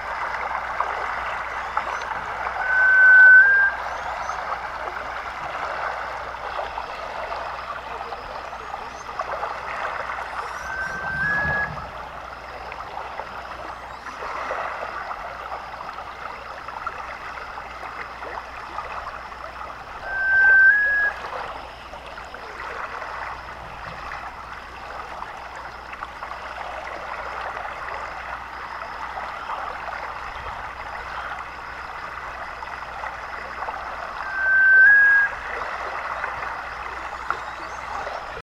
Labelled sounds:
Sunbittern (Eurypyga helias)
- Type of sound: song